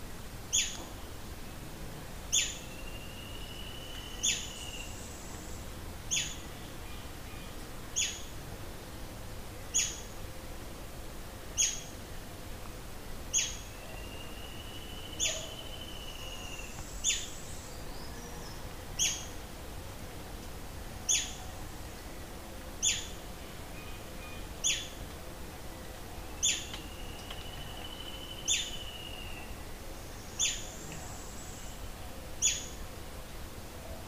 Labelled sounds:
Russet-winged Spadebill (Platyrinchus leucoryphus)
- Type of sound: call
- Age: adult
- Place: Joinville, Estrada do meio, Santa Catarina, Brazil
- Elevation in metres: 50
- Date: 2022-11-10 09:16